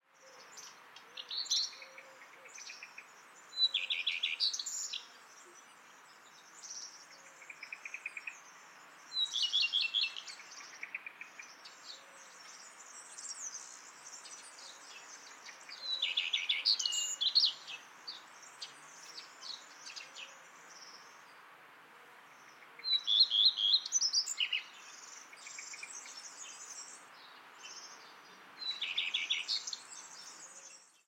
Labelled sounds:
Common Redstart (Phoenicurus phoenicurus)
- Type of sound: song
- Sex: male
- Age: adult
- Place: Głogów (near Ruszowice), głogowski, Województwo dolnośląskie, Poland
- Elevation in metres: 100
- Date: 2023-05-03 13:15
- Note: garden, such as XC798901